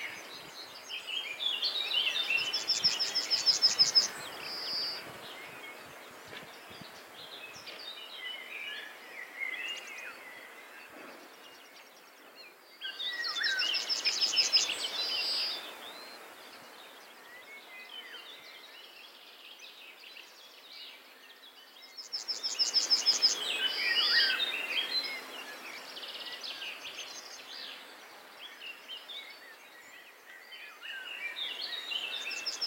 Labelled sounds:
Eurasian Skylark (Alauda arvensis)
- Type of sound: song